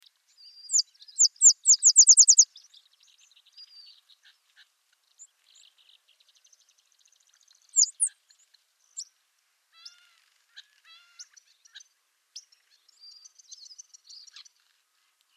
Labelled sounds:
Rufous-winged Sparrow (Peucaea carpalis)
- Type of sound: song
- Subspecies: carpalis
- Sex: male
- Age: adult
- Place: San Bernardino National Wildlife Refuge, Cochise County, Arizona, United States
- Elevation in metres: 1100
- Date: 2020-03-07 07:51
- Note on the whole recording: brief early-spring singing at the start; interval shortened at 0:24 for song from a half meter up on the side of a brush pile hours later at 10:51 a.m.; after 1:15 using Abert's-towhee-like introductory notes to songs; loudest after 1:55